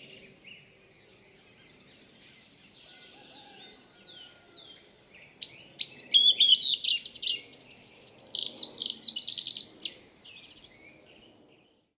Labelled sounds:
Yellow-legged Thrush (Turdus flavipes)
- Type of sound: song